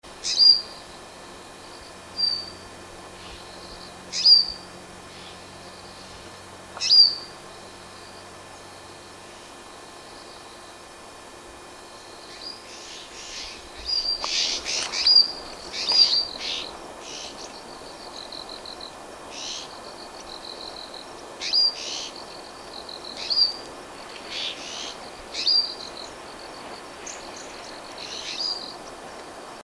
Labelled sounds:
Grey Bush Chat (Saxicola ferreus)
- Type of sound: call
- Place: Tashigang, Trashigang, Bhutan
- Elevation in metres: 800
- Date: 2012-11-19 14:00
- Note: Several birds seen in open pine forest below Trashigang